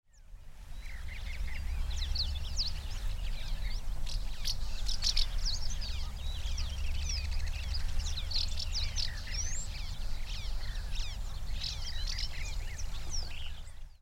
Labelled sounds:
Common House Martin (Delichon urbicum)
- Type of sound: call
- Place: Bushwillow Estate, Vaalkop Dam Nature Reserve, near Beestekraal, North West, South Africa
- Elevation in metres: 1000
- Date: 2015-10-18 06:00
- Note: Three sets of flight calls of a few House Martins passing 10 m above me while foraging over open woodland at the edge of the dam. In the company of Lesser Striped, Greater Striped and Red-breasted Swallows. The descending ticking call from about 00:06 is Groundscraper Thrush, as is the low-pitched singing in the background